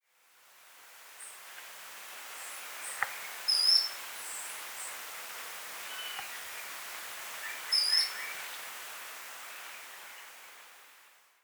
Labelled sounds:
Ochre-lored Flatbill (Tolmomyias flaviventris)
- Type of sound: call
- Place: Finca La Bretaña, Vereda Guaracuara, San Luis de Palenque, Casanare, Colombia
- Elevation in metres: 190
- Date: 2012-07-14 10:30